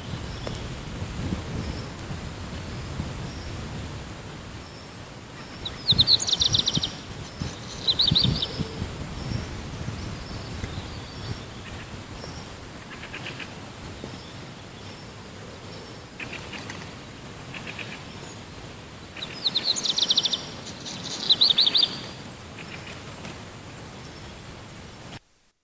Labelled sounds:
Black Redstart (Phoenicurus ochruros)
- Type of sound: song